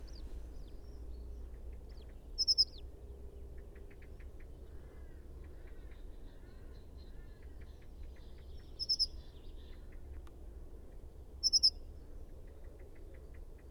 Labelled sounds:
Dunnock (Prunella modularis)
- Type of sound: call
- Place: Ryedale District (near Helperthorpe), North Yorkshire, England, United Kingdom
- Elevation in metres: 80
- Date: 2017-04-13 07:26